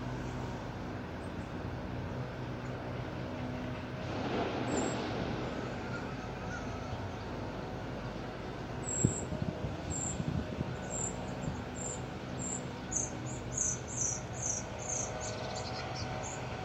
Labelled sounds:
Eurasian Treecreeper (Certhia familiaris)
- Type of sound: call